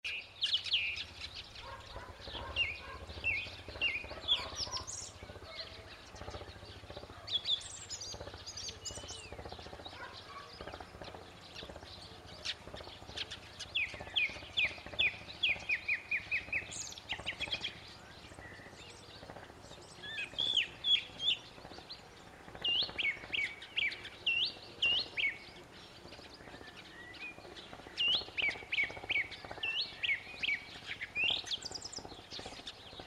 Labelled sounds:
Song Thrush (Turdus philomelos)
- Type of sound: song
- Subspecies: philomelos
- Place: Toky, Pidvolochys'kyi district, Ternopil's'ka oblast, Ukraine
- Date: 2020-04-02 19:33